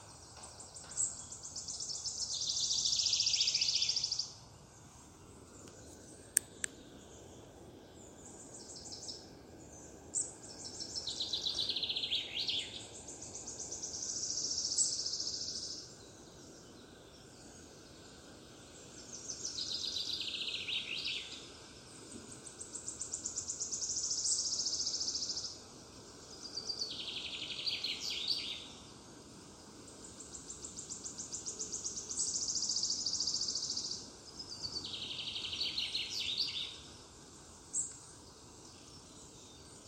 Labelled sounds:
Wood Warbler (Phylloscopus sibilatrix)
- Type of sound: song